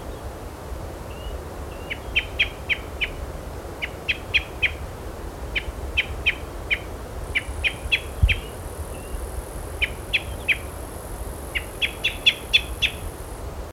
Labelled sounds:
Glossy-black Thrush (Turdus serranus)
- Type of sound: call